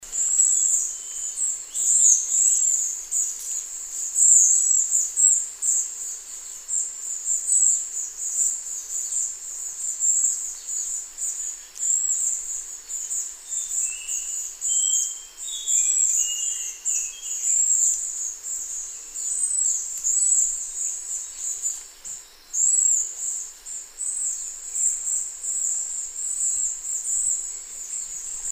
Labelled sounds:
Tit Berrypecker (Oreocharis arfaki)
- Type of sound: call
- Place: Garden House, Arfak Mountains, Papua, Indonesia
- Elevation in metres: 1700
- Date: 2009-07-13 11:00